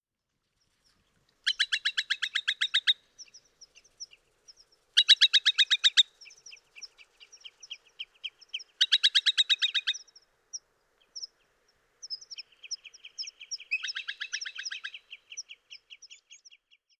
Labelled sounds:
Eurasian Whimbrel (Numenius phaeopus)
- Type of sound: alarm call, call
- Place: Falkvåltjänarna, Storsjö, Härjedalen, Sweden
- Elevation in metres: 900
- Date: 2021-07-17 12:42
- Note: Recorded: General observations: Alpine moor with minor bogs, close to a mountain lake. Whimbrel calls while flying short distances following the recordist. Temperature: 18°C/64.4 °F. Westerly wind, moderate breeze. Recording remarks: At breeding ground the alarm call and low-whistle flight call is both often heard. The alarm call is commonly longer and less evenly pitched, compare with e.g. XC664128. Other distinguishable species: Sound classification and rendering: NatureGuides, 2020, Birds of Western Palearctic, AppStore. Recording equipment: Dodotronic Hi-sound Stereo AOL Parabolic Microphone, Sony PCM-A10 Recorder